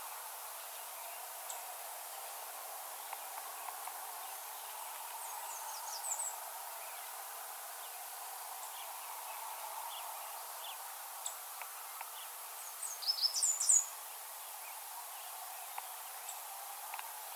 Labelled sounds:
Red Warbler (Cardellina rubra)